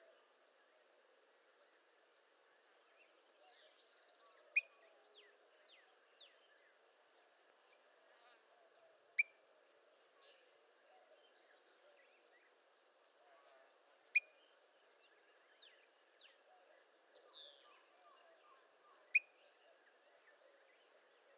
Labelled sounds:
Yellow Grosbeak (Pheucticus chrysopeplus)